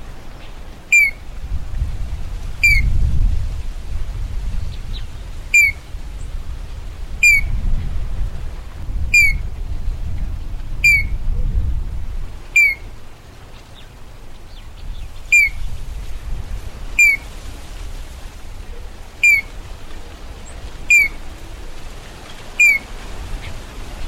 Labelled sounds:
Collared Crescentchest (Melanopareia torquata)
- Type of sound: song